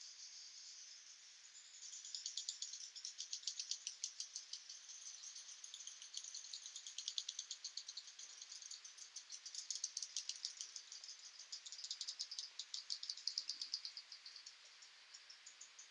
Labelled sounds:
Himalayan Swiftlet (Aerodramus brevirostris)
- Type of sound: call